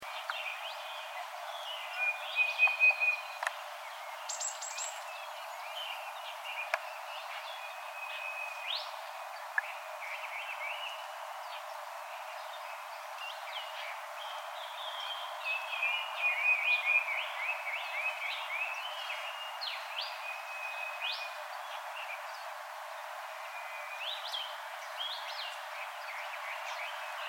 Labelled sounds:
Rufous-capped Babbler (Cyanoderma ruficeps)
- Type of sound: song
- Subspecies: davidi
- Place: Qianqiao, Yingde, Qingyuan Shi, Guangdong Sheng, China
- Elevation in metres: 30
- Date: 2016-02-27 09:30